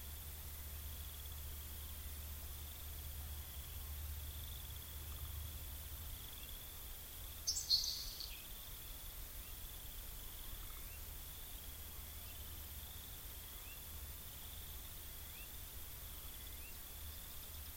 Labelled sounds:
Nelson's Sparrow (Ammospiza nelsoni)
- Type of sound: song